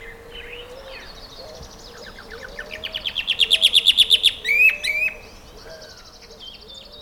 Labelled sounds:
Chalk-browed Mockingbird (Mimus saturninus)
- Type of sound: song
- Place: Mina Clavero, Córdoba, Argentina
- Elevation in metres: 900
- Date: 2021-10-10 06:49